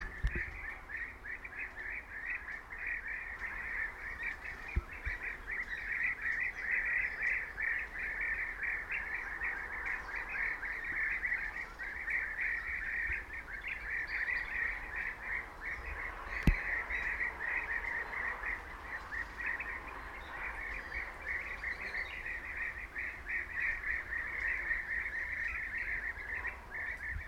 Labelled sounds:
European Bee-eater (Merops apiaster)
- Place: Eğirdir, Eğirdir, Isparta, Turkey
- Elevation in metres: 900
- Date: 2022-09-03 20:00
- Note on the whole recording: A large group of european bee eater was roosting on poplar trees during their migration